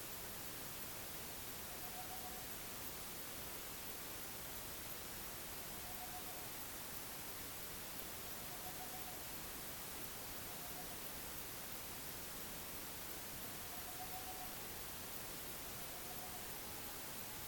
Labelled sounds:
Boreal Owl (Aegolius funereus)